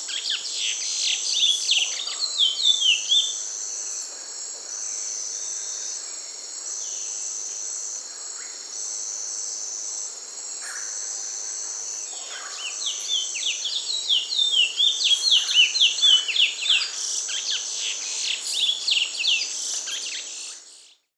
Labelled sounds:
Chestnut-bellied Seed Finch (Sporophila angolensis)
- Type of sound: song